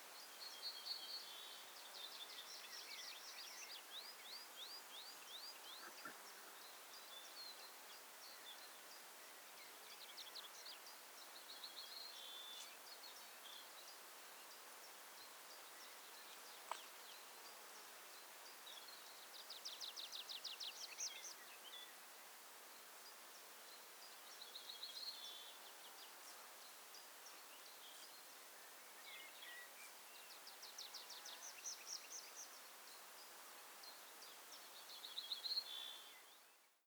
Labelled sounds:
Ortolan Bunting (Emberiza hortulana)
- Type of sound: song